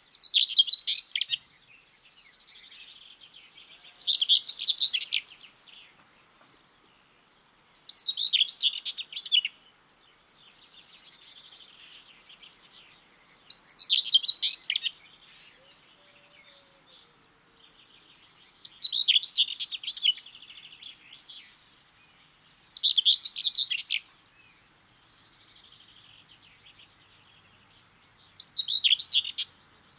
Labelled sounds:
Common Whitethroat (Curruca communis)
- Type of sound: song